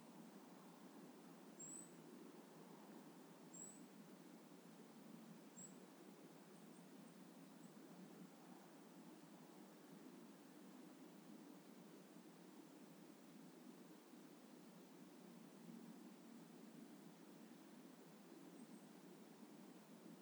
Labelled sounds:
Goldcrest (Regulus regulus)
- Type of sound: call